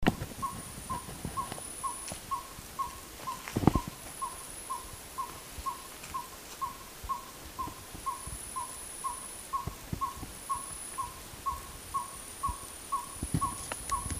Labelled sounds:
Karthala Scops Owl (Otus pauliani)
- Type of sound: call
- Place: above Mvouni, Grand Comoro, Comoros
- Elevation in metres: 1300
- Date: 2012-08-04 20:30